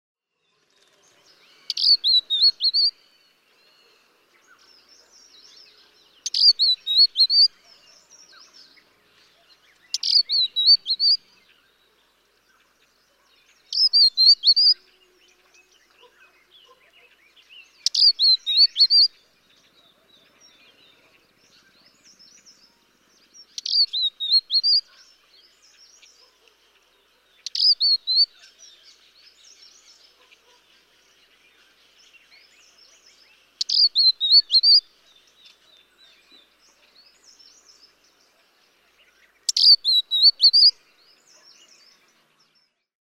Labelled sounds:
Verditer Flycatcher (Eumyias thalassinus)